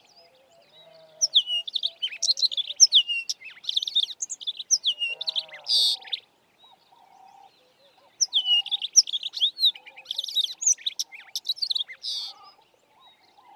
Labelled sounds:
White-throated Canary (Crithagra albogularis)
- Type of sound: song
- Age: adult
- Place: Aberdeen Plain (near Noagashoogte), Western District, Eastern Cape, South Africa
- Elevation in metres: 460
- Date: 2022-07-11 07:30
- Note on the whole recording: Bird heard singing from a shrub early in the morning in mid winter